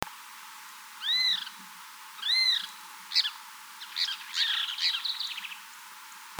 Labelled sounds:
Cliff Flycatcher (Hirundinea ferruginea)
- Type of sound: song
- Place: Reserva, Paraná, Brazil
- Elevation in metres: 600
- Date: 2020-07-13 06:30
- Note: FCF 2869